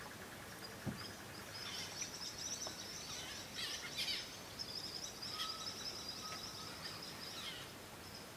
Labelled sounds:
Swallow-winged Puffbird (Chelidoptera tenebrosa)
- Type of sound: song
- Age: adult
- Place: Condomínio Mansões do Araguaia - Nova Crixás, Goiás, Brazil
- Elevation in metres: 240
- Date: 2023-10-14 9:41
- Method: in the hand